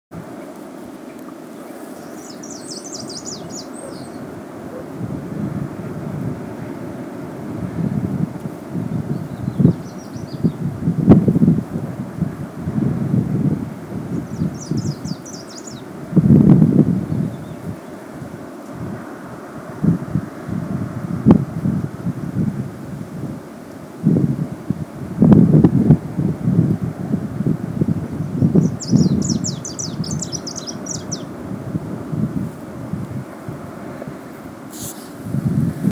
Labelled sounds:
Greenish Warbler (Phylloscopus trochiloides)
- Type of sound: subsong
- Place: Norwick on Unst, United Kingdom
- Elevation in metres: 40
- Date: 2020-09-03 09:00